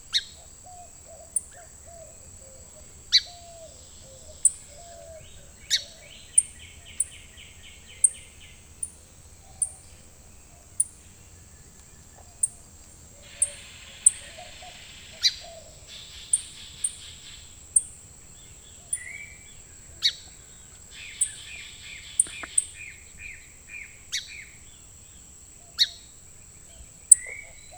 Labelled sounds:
Song Sparrow (Melospiza melodia)
- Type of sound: call